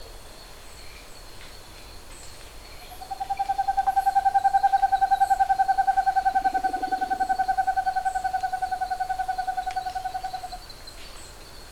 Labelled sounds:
Black-capped Screech Owl (Megascops atricapilla)
- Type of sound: ID certainty 100%. (Archiv. tape 321 side B track 2 seq. D)